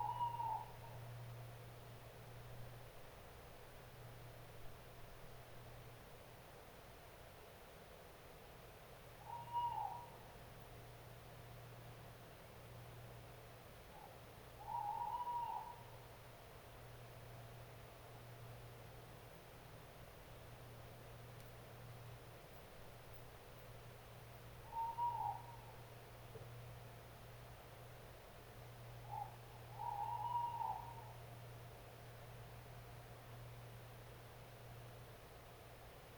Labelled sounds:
Tawny Owl (Strix aluco)